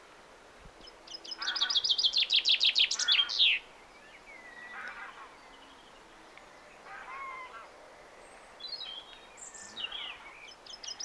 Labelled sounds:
Common Chaffinch (Fringilla coelebs)
- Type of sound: song
- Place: Rearsby, Leicestershire, England, United Kingdom
- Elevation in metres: 50
- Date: 2020-05-19 20:22
- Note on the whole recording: Comments: None. Recording modifications: Normalised peak amplitude to -1.0 db. Recorded using Olympus LS-P1. Habitat (inc. vegetation and level): Hedgerow near fields. Bird in a hawthorn. Behaviour: Bird calling from a hawthorn. Sex (with ID cues): None. Weather and other conditions: Clear evening. Comments on other birds: Greylag geese calling at the beginning. European robin singing in the recording